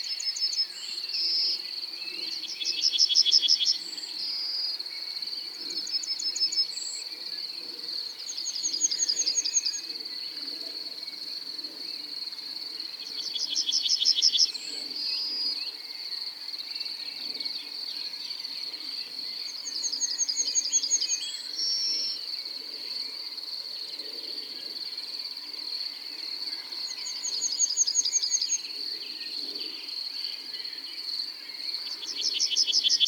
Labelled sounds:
Yellowhammer (Emberiza citrinella)
- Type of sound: song